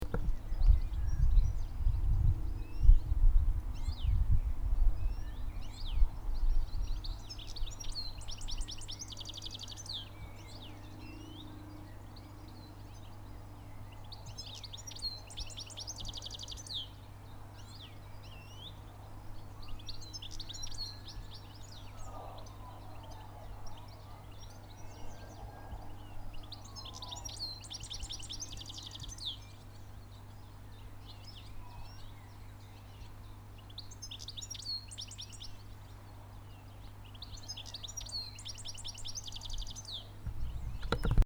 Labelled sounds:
European Goldfinch (Carduelis carduelis)
- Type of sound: song
- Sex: male
- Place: Great Britain (near Bowston), Cumbria, England, United Kingdom
- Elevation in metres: 70
- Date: 2019-04-20 16:00
- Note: Male singing from tree in large garden